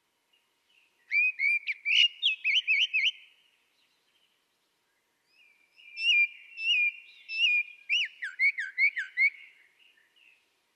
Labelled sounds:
Chinese Blackbird (Turdus mandarinus)
- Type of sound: song